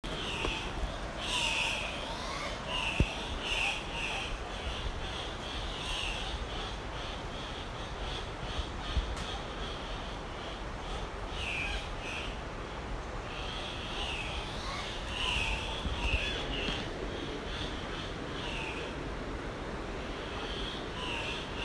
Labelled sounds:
Andean Cock-of-the-rock (Rupicola peruvianus)
- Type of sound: song
- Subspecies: sanguinolentus
- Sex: male
- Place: Dagua, Valle del Cauca, Colombia
- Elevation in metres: 1200
- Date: 2017-04-12 15:00
- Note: Six males displaying in the rain at a well known lek site. The group watched them intermittently for 2 hours